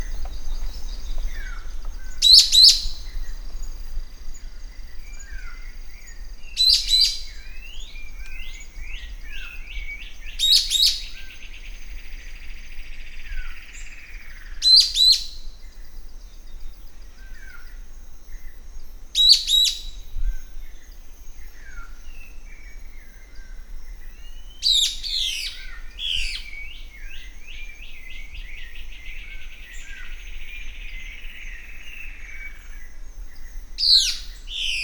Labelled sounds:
Black-billed Scythebill (Campylorhamphus falcularius)
- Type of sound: call, song
- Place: Macarani, Bahia, Brazil
- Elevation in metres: 320
- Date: 2016-09-26 17:00